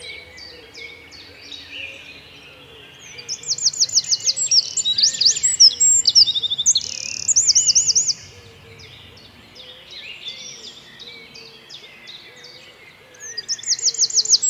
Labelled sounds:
Eurasian Wren (Troglodytes troglodytes)
- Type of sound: song